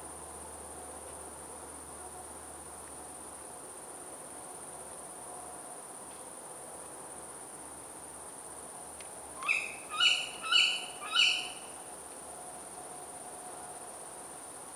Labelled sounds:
Tawny Owl (Strix aluco)
- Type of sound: call